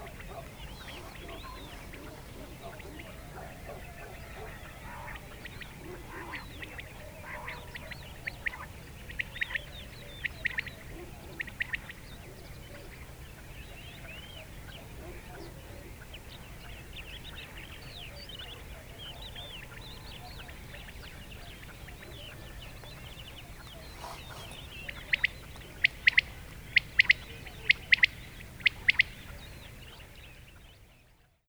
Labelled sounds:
Common Quail (Coturnix coturnix)
- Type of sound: song